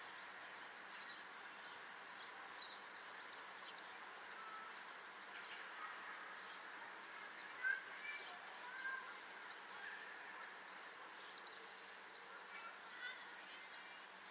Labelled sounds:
Common Swift (Apus apus)
- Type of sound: call
- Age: adult
- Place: Berlin-Kreuzberg, Germany
- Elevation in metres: 40
- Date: 2023-05-26 09:47
- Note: Common swift (Apus apus) and Common starling (Sturnus vulgaris): Flight call and song. Urban enviroment with maple, poplar, basswood and plane trees, and also some bushes and lawns. Olympus WS-853; Gain: 18 dB; NR: Yes (-12 dB); HPF: Yes (2 kHz/6 dB fall off); LPF: No; Weather: Fair sky, light wind nw, 12° C